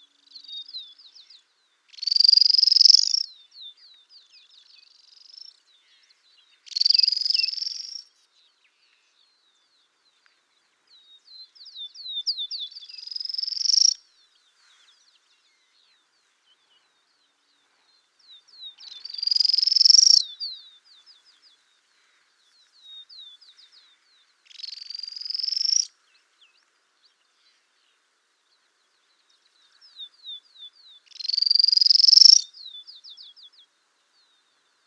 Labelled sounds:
Austral Canastero (Asthenes anthoides)